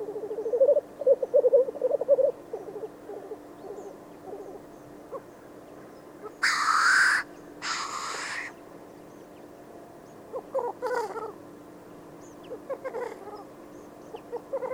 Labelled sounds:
Black Grouse (Lyrurus tetrix)
- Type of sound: song